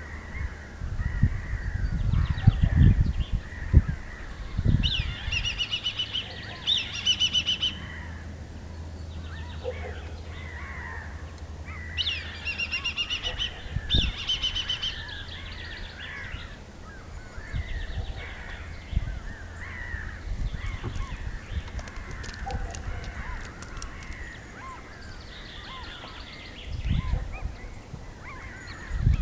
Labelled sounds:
Black Kite (Milvus migrans)
- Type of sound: flight call